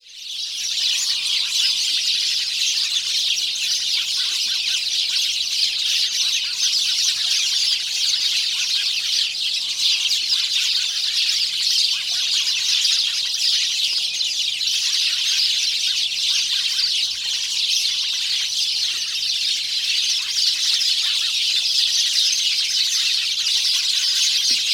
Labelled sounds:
Spanish Sparrow (Passer hispaniolensis)
- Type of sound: call
- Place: Ksar Ghilane Oasis, Douz, Kébili, Tunisia
- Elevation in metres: 220
- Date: 2016-02-16 06:45
- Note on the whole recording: Night roost awaking